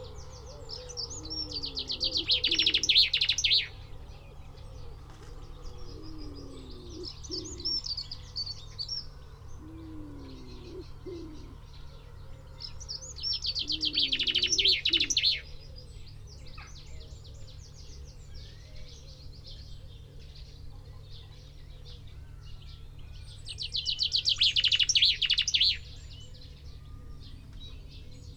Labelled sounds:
Common Chaffinch (Fringilla coelebs)
- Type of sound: song
- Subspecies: coelebs
- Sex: male
- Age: adult
- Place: Ryedale District (near Helperthorpe), North Yorkshire, England, United Kingdom
- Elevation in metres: 80
- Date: 2024-03-30 06:39
- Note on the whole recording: Chaffinch song ... soundscape ... from an unattended time edited extended recording ... background noise